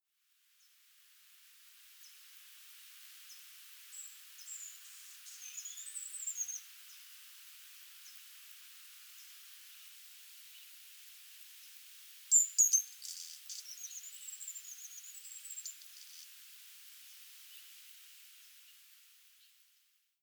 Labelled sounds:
Green-backed Firecrown (Sephanoides sephaniodes)
- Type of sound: flight call
- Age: adult
- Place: Parque San Borja, Santiago, Región Metropolitana, Chile
- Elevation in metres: 600
- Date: 2020-04-27 07:00
- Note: Audiomoth capture